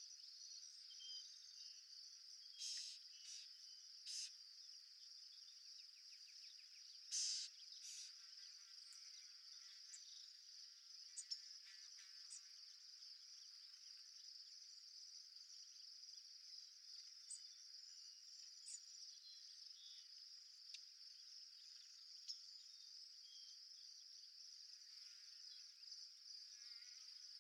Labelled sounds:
Black-tailed Gnatcatcher (Polioptila melanura)